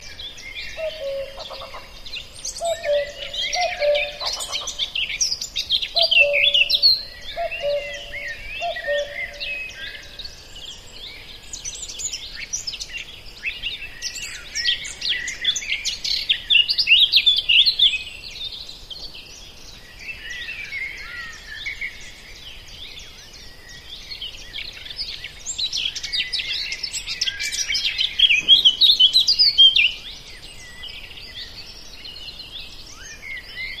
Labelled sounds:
Eurasian Blackcap (Sylvia atricapilla)
- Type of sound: song
- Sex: male
- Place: Arrondissement de Châtellerault (near Berthegon), Vienne, Nouvelle-Aquitaine, France
- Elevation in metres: 80
- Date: 2021-04-28 13:00